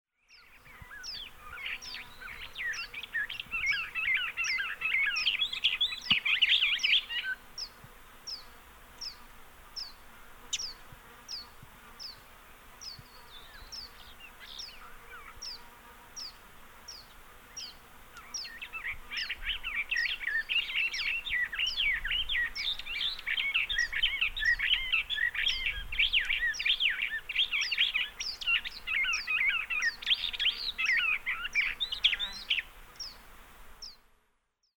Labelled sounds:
Bendire's Thrasher (Toxostoma bendirei)
- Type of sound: song
- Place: Road to Carbó, Sonora, Mexico
- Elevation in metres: 550
- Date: 2015-04-03 09:10
- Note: Singing from utility wire, about 15m above ground, in desert scrub with mesquite, palo verde, ironwood. Bare ground; only a few cactus. Curve-billed Thrasher singing on an adjacent territory less than 100m away